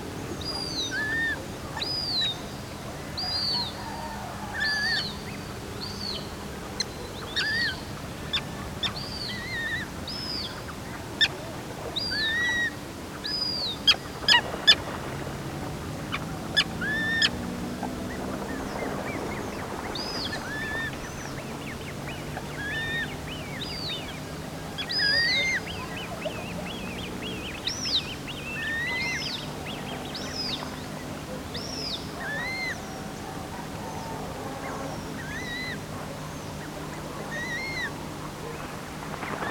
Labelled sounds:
Eurasian Coot (Fulica atra)
- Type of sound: begging call